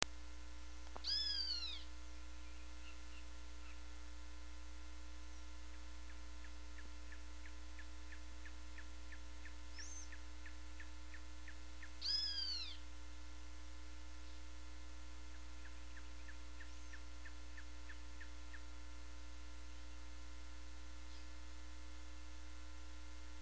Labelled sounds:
Southern White-fringed Antwren (Formicivora grisea)
- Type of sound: song
- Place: Praia do Gamela, Sirinhaem, Pernambuco, Brazil
- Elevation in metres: 0
- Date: 2010-02-16
- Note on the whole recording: Restinga